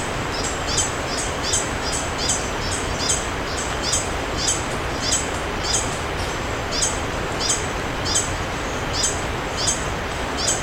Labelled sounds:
Green Hermit (Phaethornis guy)